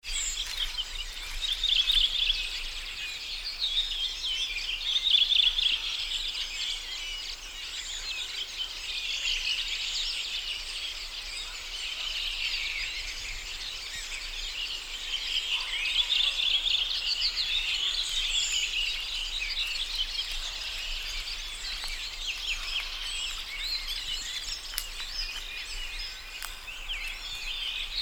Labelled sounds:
Redwing (Turdus iliacus)
- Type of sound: call, song
- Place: Gmina Lipowiec Kościelny, mławski, mazowieckie, Poland
- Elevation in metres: 140
- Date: 2017-03-29 09:00
- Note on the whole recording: A flock of 300 birds